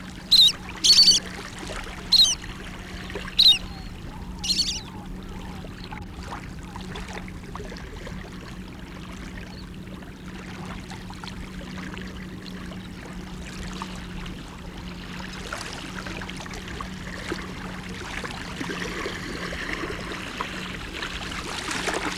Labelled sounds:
Least Tern (Sternula antillarum)
- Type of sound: flight call
- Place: Chatham, Barnstable County, Massachusetts, United States
- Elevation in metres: 0
- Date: 2001-08-16
- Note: Least tern calls ... not filtered ... parabolic ... downloaded in mono ... quiet thanks to Dan lane for the identification help